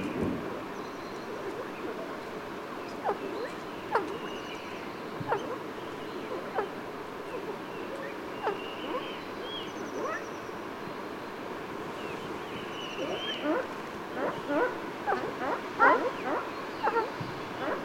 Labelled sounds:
Tibetan Eared Pheasant (Crossoptilon harmani)
- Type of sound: call